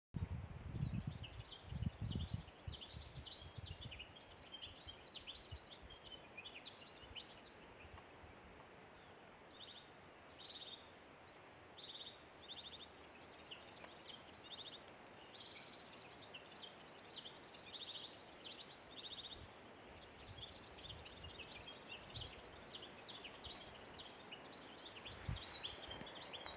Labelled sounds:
Yellow-crowned Canary (Serinus flavivertex)
- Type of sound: song
- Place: Loitokitok forest near the outward bound school, Kenya
- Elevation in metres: 1800
- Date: 2020-08-02 12:42
- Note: several birds calling near the forest edge